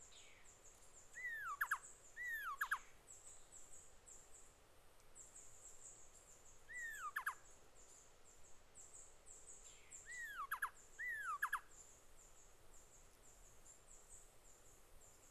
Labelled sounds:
Moustached Wren (Pheugopedius genibarbis)
- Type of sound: call, song
- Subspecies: genibarbis
- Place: Boa Nova, State of Bahia, Brazil
- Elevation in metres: 600
- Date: 2020-10-17 6:30